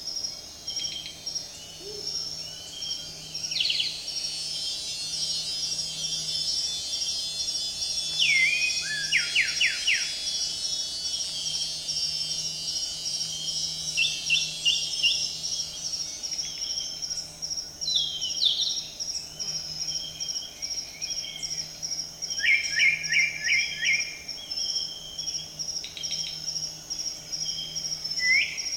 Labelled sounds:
Lawrence's Thrush (Turdus lawrencii)